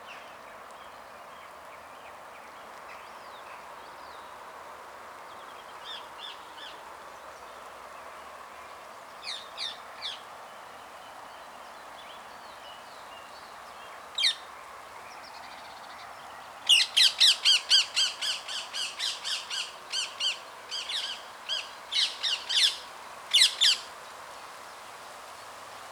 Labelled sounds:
Rose-ringed Parakeet (Psittacula krameri)